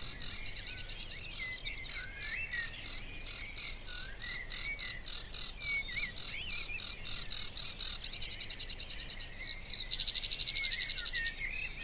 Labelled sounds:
Sedge Warbler (Acrocephalus schoenobaenus)
- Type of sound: song